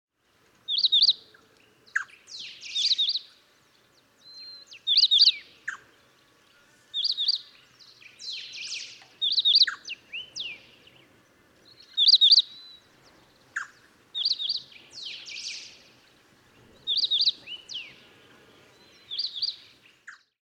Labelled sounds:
Many-colored Chaco Finch (Saltatricula multicolor)
- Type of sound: song
- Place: San Jose de las Salinas, Córdoba, Argentina
- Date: 2013-10-25 10:00